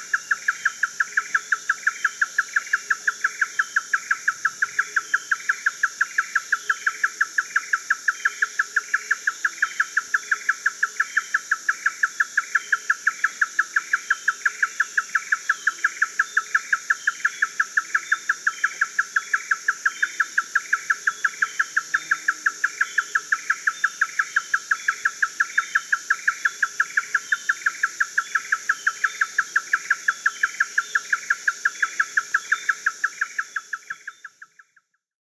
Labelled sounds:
Bornean Barbet (Psilopogon eximius)
- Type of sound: song